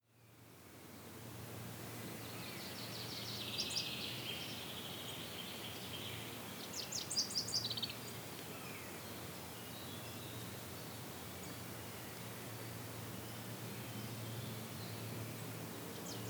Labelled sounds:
Common Chaffinch (Fringilla coelebs)
- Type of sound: song
- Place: Naturpark Stromberg-Heuchelberg, Baden-Württemberg, Germany
- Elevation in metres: 400
- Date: 2020-04-16 17:08
- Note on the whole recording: Incomplete song for unknown reason. Unattended recording from frequently used forest track in mixed forest. High-pass filter 75 Hz 48 dB, 400 Hz 6 dB, Volume +10 dB. Equipment: Sony PCM-D100. Extract of XC607299 . Not exact location